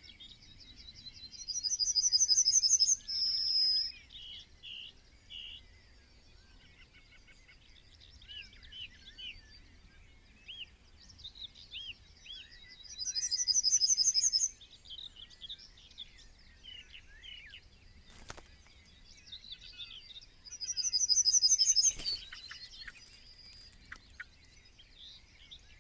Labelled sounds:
Yellowhammer (Emberiza citrinella)